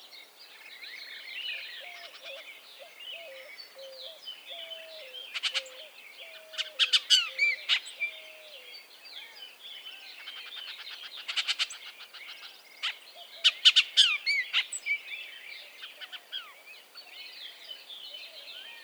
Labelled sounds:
Bullock's Oriole (Icterus bullockii)